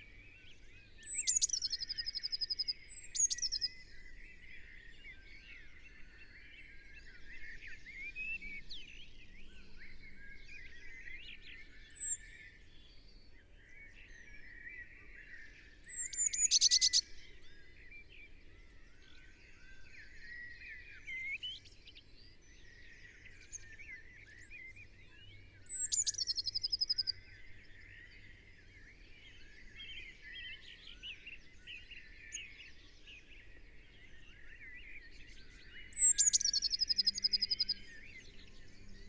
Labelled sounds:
Eurasian Blue Tit (Cyanistes caeruleus)
- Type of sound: call